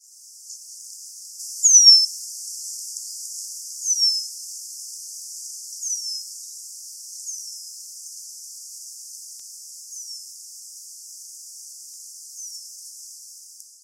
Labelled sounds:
Eurasian Penduline Tit (Remiz pendulinus)
- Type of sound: flight call, migrating bird
- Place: Eriskircher Ried Friedrichshafen, Germany
- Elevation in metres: 400
- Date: 2014-10-26 13:00